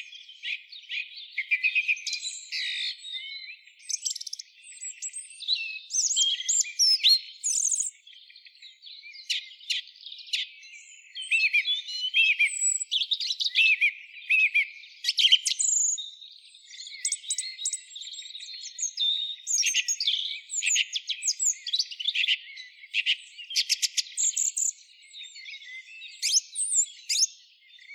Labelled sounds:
Song Thrush (Turdus philomelos)
- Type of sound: song